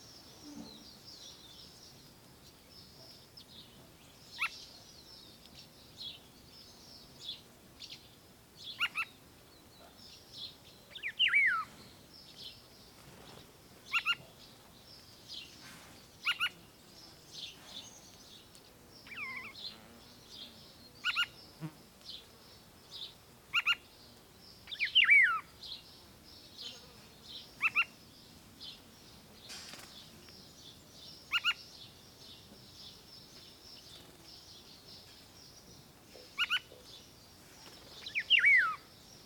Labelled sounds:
Eurasian Golden Oriole (Oriolus oriolus)